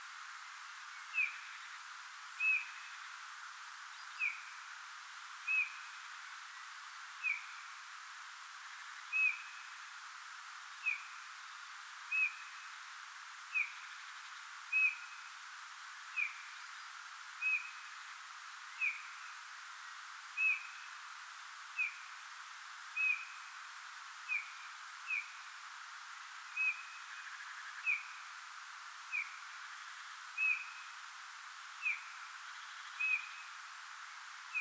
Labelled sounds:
Eurasian Bullfinch (Pyrrhula pyrrhula)